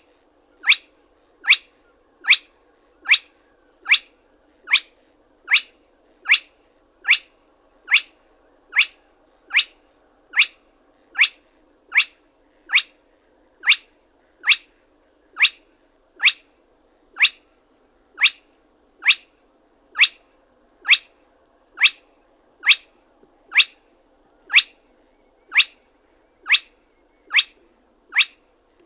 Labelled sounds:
Spotted Crake (Porzana porzana)
- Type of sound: song